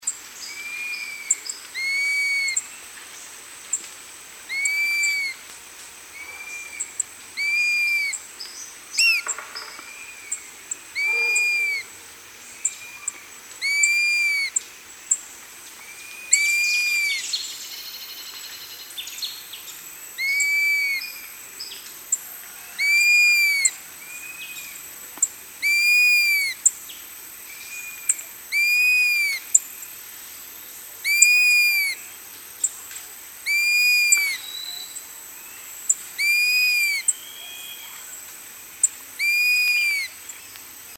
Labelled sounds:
Rusty-margined Flycatcher (Myiozetetes cayanensis)
- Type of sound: call
- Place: Serra dos Carajás. Rio Parauapebas, Brazil
- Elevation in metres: 160
- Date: 2002-01-31 11:03
- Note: várzea / transitional forest - at least two birds in emergent